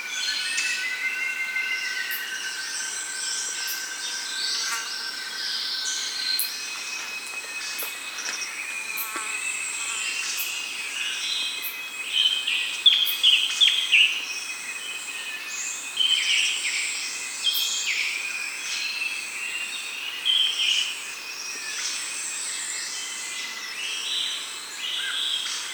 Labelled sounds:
Ferruginous Antbird (Drymophila ferruginea)